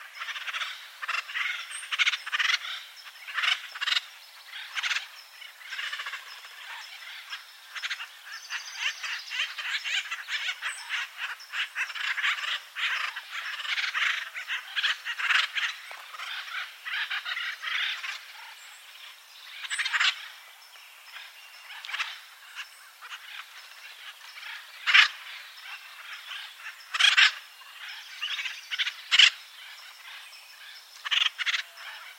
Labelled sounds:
Acorn Woodpecker (Melanerpes formicivorus)
- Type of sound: call
- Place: Solvang, Santa Barbara County, California, United States
- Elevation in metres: 190
- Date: 2015-03-18 08:00